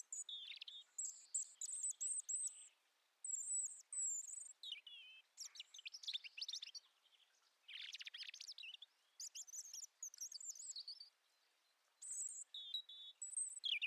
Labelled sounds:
European Robin (Erithacus rubecula)